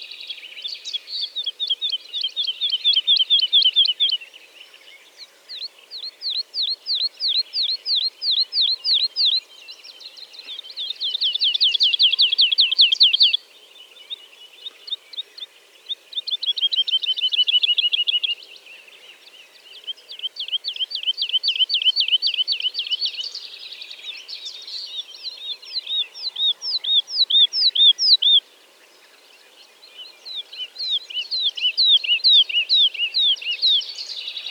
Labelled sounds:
Woodlark (Lullula arborea)
- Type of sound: song